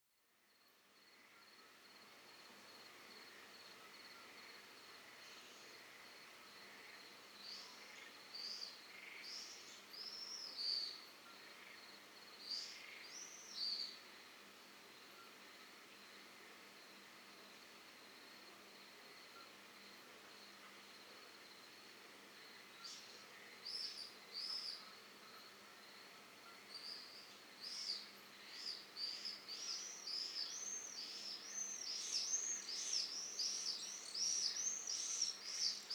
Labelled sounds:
Common Swift (Apus apus)
- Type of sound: nocturnal flight call
- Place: Baix Camp (near Riudecols), Tarragona, Catalunya, Spain
- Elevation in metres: 320
- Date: 2020-04-25 22:30